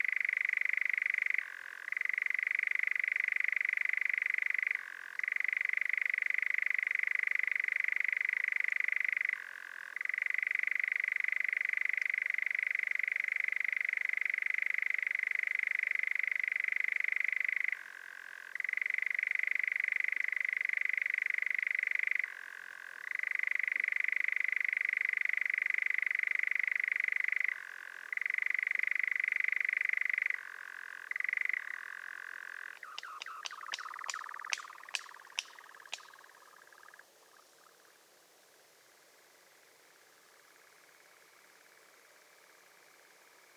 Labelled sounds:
European Nightjar (Caprimulgus europaeus)
- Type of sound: song